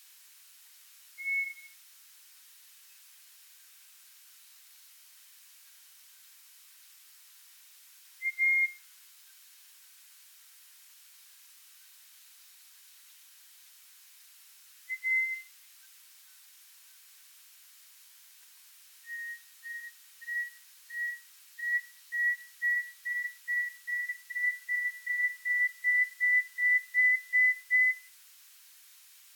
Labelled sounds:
Southern Nightingale-Wren (Microcerculus marginatus)
- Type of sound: song